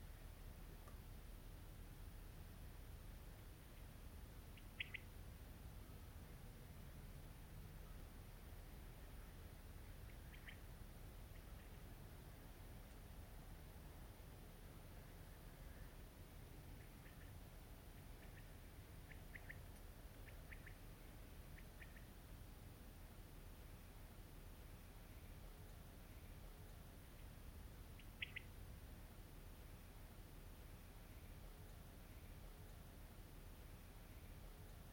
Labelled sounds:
Common Quail (Coturnix coturnix)
- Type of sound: flight call
- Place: Arnhem, Arnhem, Gelderland, Netherlands
- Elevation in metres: 10
- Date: 2015-07-01 03:00